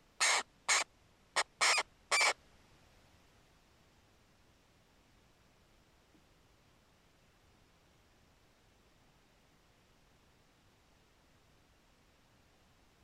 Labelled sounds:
Elliot's Storm Petrel (Oceanites gracilis)
- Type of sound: song